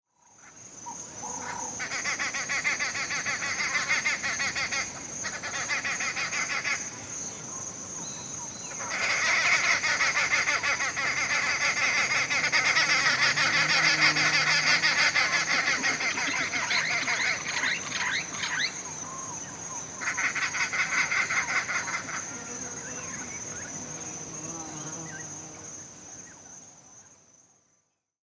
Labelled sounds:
Arrow-marked Babbler (Turdoides jardineii)
- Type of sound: call
- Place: Manyeleti Game Reserve, South Africa
- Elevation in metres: 360
- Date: 2023-08-30 17:00